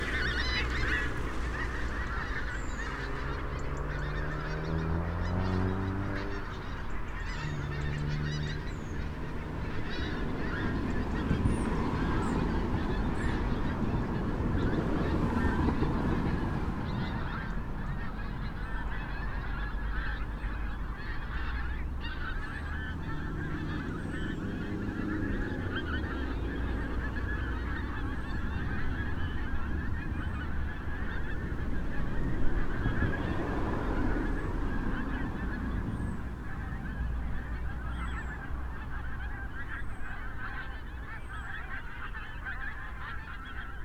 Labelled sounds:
Pink-footed Goose (Anser brachyrhynchus)
- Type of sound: call, flight call
- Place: Budle Bay, Northumberland, England, United Kingdom
- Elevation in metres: 0
- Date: 2019-11-01 16:40